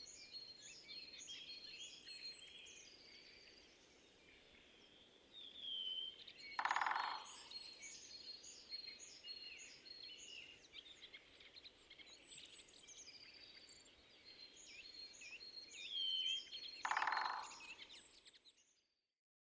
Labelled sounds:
Great Spotted Woodpecker (Dendrocopos major)
- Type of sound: drumming